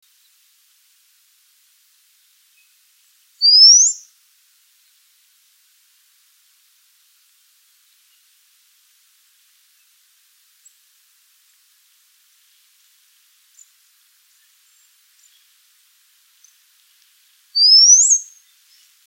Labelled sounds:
Brown-headed Cowbird (Molothrus ater)
- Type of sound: call
- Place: Tualatin River NWR, Washington County, Oregon, United States
- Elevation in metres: 40
- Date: 2019-04-14 14:06